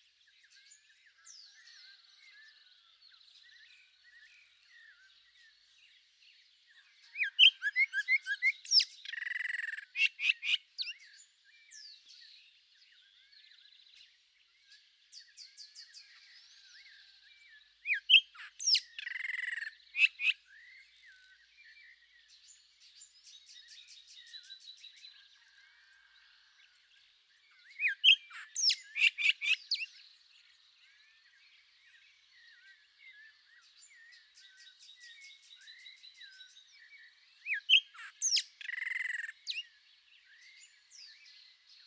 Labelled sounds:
Blue Mockingbird (Melanotis caerulescens)